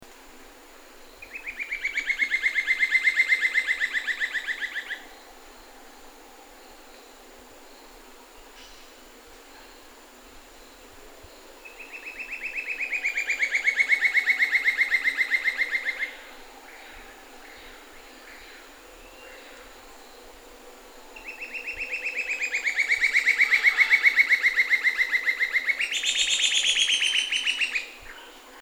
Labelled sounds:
Black-banded Woodcreeper (Dendrocolaptes picumnus)
- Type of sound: song
- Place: Pacajá, Pará, Brazil
- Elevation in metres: 100
- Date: 2017-06-12 09:00